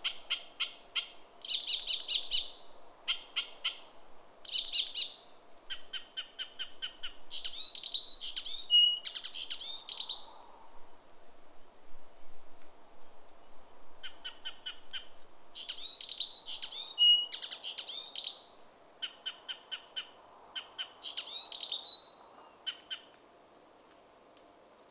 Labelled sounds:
Blyth's Reed Warbler (Acrocephalus dumetorum)